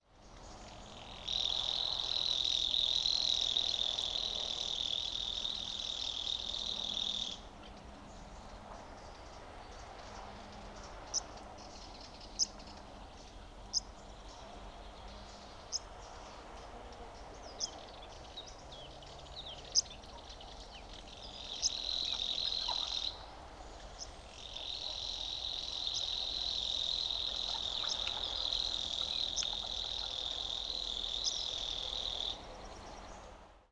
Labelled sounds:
Savi's Warbler (Locustella luscinioides)
- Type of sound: song
- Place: Messinia (near Peroulia), Peloponnese, Peloponnisos Dytiki Ellada ke Ionio, Greece
- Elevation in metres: 40
- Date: 2019-04-01 07:00